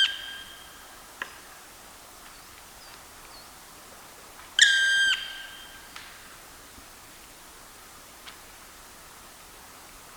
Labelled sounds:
Black Woodpecker (Dryocopus martius)